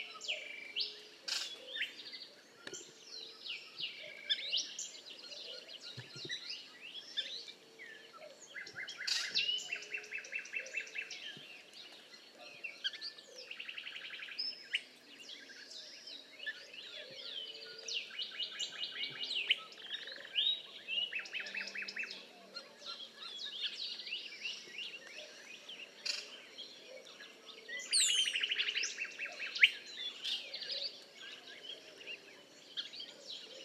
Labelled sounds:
Yellow-billed Cuckoo (Coccyzus americanus)
- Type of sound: call